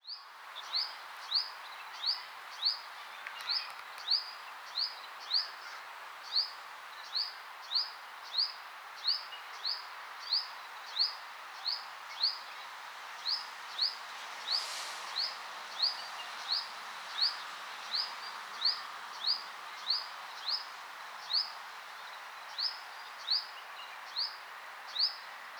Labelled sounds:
Purple Sunbird (Cinnyris asiaticus)
- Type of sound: call
- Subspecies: brevirostris
- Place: Yas Park 2 (near Abu Dhabi), Abu Dhabi, United Arab Emirates
- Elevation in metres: 0
- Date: 2024-02-20 18:30